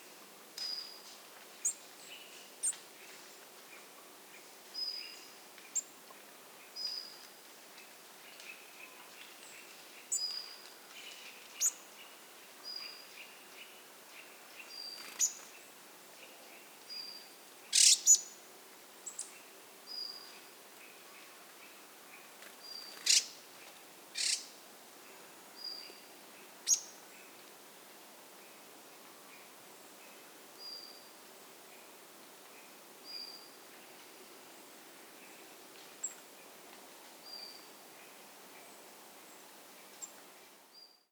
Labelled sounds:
Coal Tit (Periparus ater)
- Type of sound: call